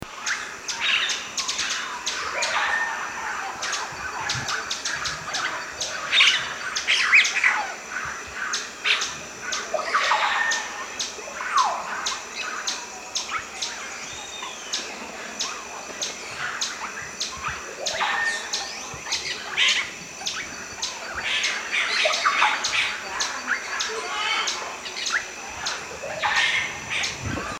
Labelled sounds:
Fiery Topaz (Topaza pyra)
- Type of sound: call, flight call
- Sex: male
- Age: adult
- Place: Rio Javarí, AM. Reserva Natural Palmarí, Brazil
- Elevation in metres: 80
- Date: 2020-09-20 10:00